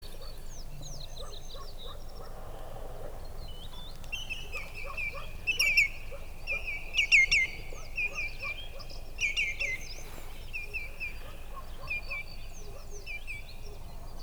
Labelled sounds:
Common Greenshank (Tringa nebularia)
- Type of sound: call
- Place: Khonuu, Momskiy Natsional'nyy Ulus, Respublika Sakha (Yakutiya), Russian Federation
- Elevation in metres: 200
- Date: 2021-06-04 01:00